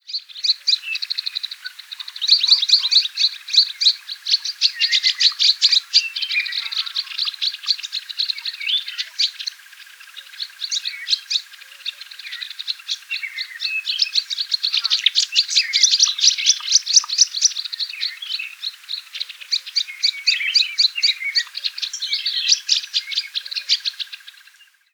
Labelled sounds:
Levaillant's Cisticola (Cisticola tinniens)
- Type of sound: call
- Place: Klerksdorp, Southern DC, North West, South Africa
- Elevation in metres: 1300
- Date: 2019-05-26 15:30
- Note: Many birds calling from temporary wetland